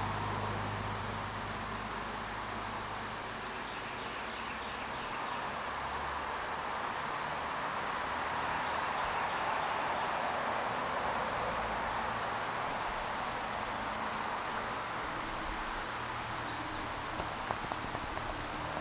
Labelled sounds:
Northern Parula (Setophaga americana)
- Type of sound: song